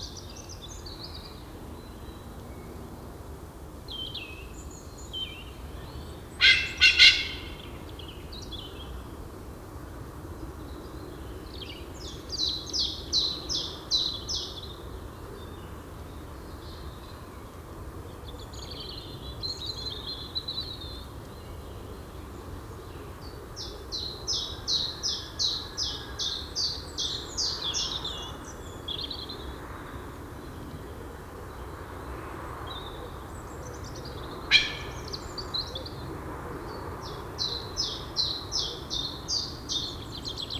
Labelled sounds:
Lady Amherst's Pheasant (Chrysolophus amherstiae)
- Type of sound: call